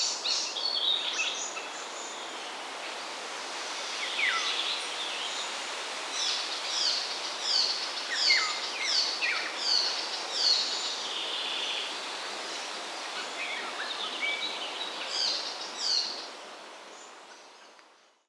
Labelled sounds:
Eurasian Golden Oriole (Oriolus oriolus)
- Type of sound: song